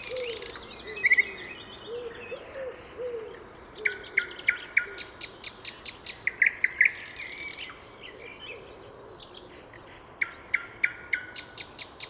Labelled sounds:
Thrush Nightingale (Luscinia luscinia)
- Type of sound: song